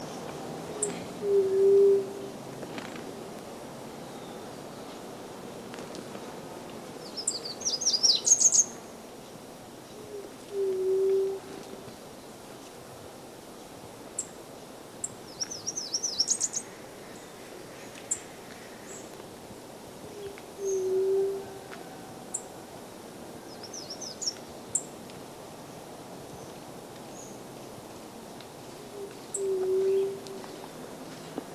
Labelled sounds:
White-tipped Dove (Leptotila verreauxi)
- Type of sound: song
- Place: Ocosingo road, Chiapas, Mexico
- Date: 2003-04-13 09:15
- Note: ID certainty 100%. (Archiv. tape 166 side B track 14 seq. A)